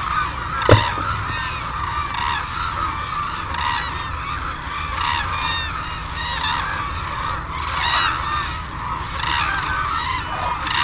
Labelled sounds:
Hooded Crane (Grus monacha)